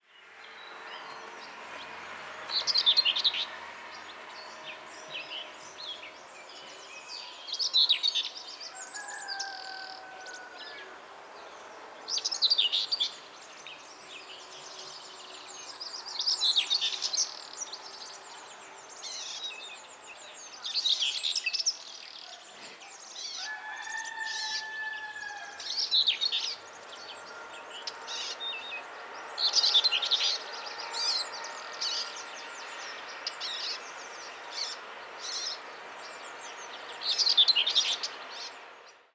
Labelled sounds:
Common Whitethroat (Curruca communis)
- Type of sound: song
- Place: Ain Soltane, Ghardimaou, Gouvernorat de Jendouba, Tunisia
- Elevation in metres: 800
- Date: 2015-05-15 07:00